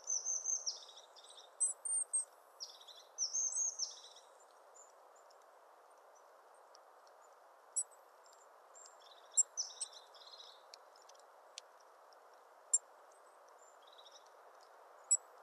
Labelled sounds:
Willow Tit (Poecile montanus)
- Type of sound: call